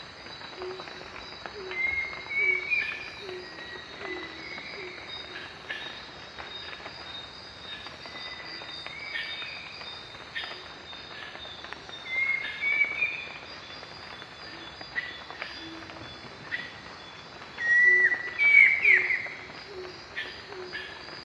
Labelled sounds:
Hook-billed Kingfisher (Melidora macrorrhina)
- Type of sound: song